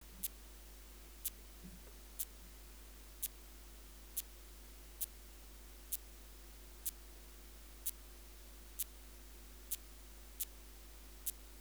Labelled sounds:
Raymond's Bush-cricket (Yersinella raymondii)
- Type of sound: calling song
- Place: Foiba di Basovizza, loc1, Italy
- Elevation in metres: 380
- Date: 1995-10-31